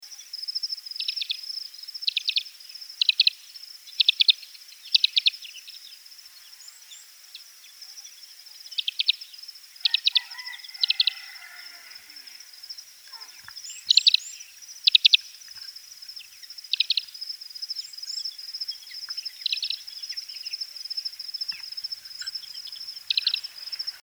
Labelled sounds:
Blanford's Lark (Calandrella blanfordi)
- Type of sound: call
- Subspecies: erlangeri
- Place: Jemma Plateau, Oromia, Ethiopia
- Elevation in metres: 2700
- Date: 2015-12-07